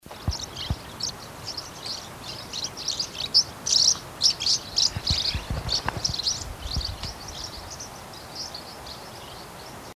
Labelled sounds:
Pale-footed Swallow (Orochelidon flavipes)
- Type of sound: flight call
- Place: Zamora-Chinchipe: camp on Ventanilla-Christopher Parson trail, Reserva Tapichalaca, Ecuador
- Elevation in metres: 2550
- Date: 2005-09-04 12:30